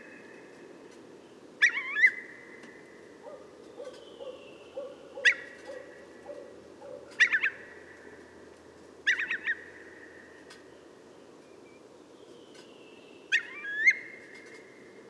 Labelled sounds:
Eurasian Curlew (Numenius arquata)
- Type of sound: alarm call
- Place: Jokikylä, Kajaani, Kainuu, Finland
- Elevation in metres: 150
- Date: 2008-06-10 00:04